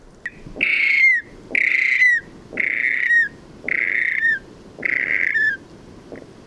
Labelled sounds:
Water Rail (Rallus aquaticus)
- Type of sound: song
- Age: adult
- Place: Kvallåkragölen, Karlshamn Municipality, Blekinge län, Sweden
- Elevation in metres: 30
- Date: 2023-03-28 13:29